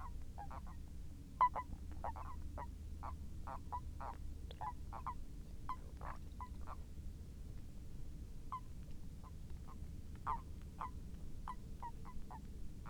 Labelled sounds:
Common Toad (Bufo bufo)
- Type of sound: advertisement call